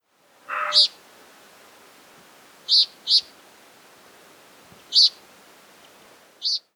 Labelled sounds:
Speckled Mousebird (Colius striatus)
- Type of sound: call
- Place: JB Marks Local Municipality, Southern DC, North West, South Africa
- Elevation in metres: 1400
- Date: 2019-09-17 08:30
- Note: Calling from shrub next to road